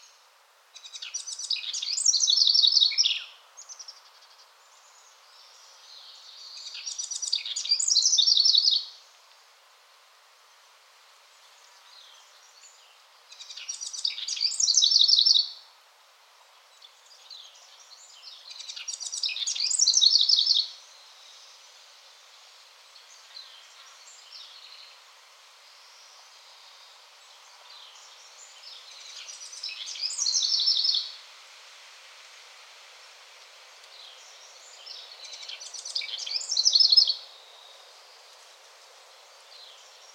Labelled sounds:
House Wren (Troglodytes aedon)
- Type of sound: song
- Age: adult
- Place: San Simon, Cochise County, Arizona, United States
- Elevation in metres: 2400
- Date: 2020-06-13 11:00